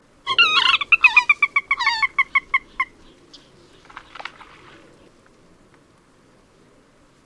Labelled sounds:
Sora (Porzana carolina)
- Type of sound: song
- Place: Salton Sea, CA, United States
- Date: 2007-02-14 16:00
- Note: ID certainty 100%. (Archiv. tape 500 side A track 99 seq. A)